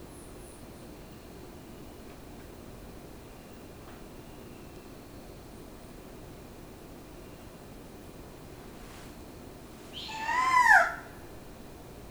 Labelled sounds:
Black-banded Owl (Strix huhula)
- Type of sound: call